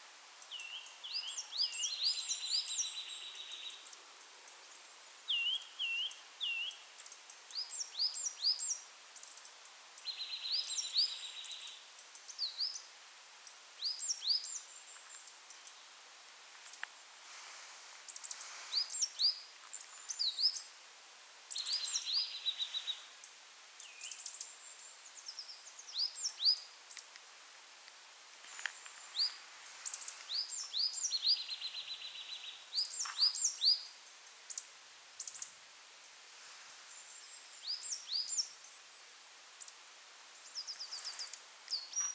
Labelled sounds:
Coal Tit (Periparus ater)
- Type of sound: song